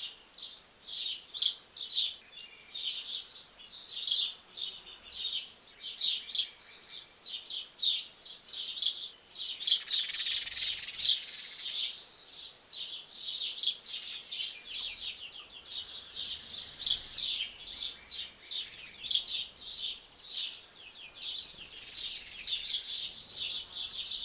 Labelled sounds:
House Sparrow (Passer domesticus)